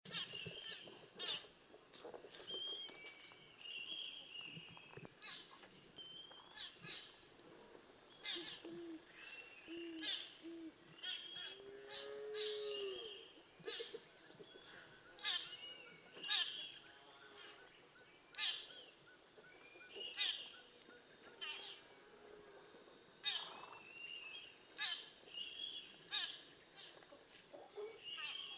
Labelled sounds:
Black-vented Oriole (Icterus wagleri)
- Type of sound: call, flight call
- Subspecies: castaneopectus
- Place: Rancho Santa Barbara, Sonora, Mexico
- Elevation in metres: 1200
- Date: 2018-05-10 19:09
- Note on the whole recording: multiple birds in extended evening calling; interval shortened at 1:02